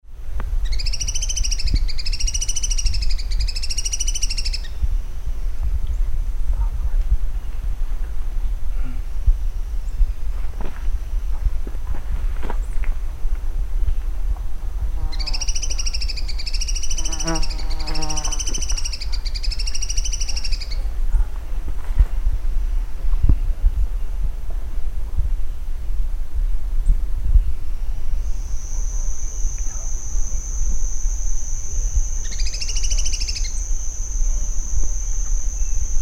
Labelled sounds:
Gold-ringed Tanager (Bangsia aureocincta)
- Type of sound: song
- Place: Montezuma Peak Road, Pueblo Rico, Risaralda, W Andes - Tatama National Park, Colombia
- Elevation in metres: 1950
- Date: 2010-02-04 10:15